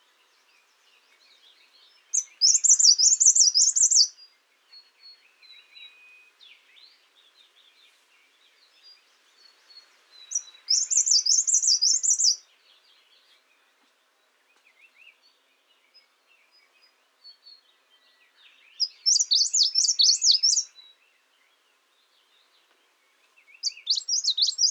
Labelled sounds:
Hartert's Leaf Warbler (Phylloscopus goodsoni)